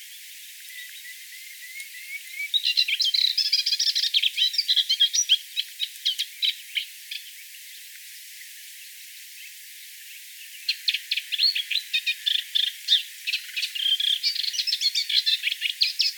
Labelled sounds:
Moustached Warbler (Acrocephalus melanopogon)
- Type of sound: song